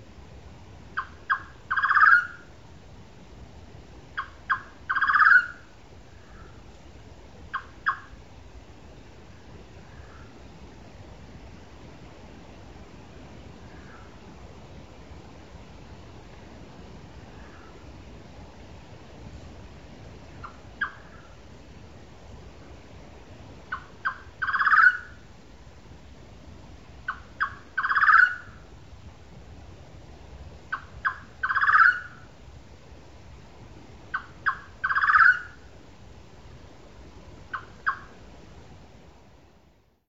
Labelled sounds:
Golden-naped Barbet (Psilopogon pulcherrimus)
- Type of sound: song